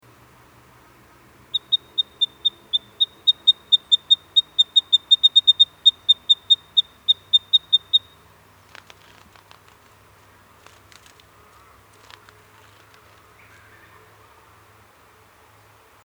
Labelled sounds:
Eastern Spinebill (Acanthorhynchus tenuirostris)
- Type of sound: call
- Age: adult
- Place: Eugenana, Devonport City Council, Tasmania, Australia
- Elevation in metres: 30
- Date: 2020-06-11 10:00